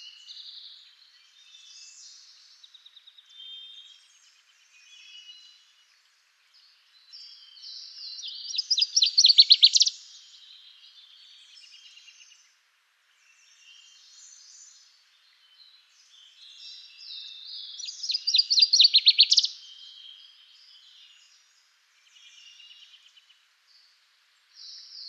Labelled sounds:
Northern Waterthrush (Parkesia noveboracensis)
- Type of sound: song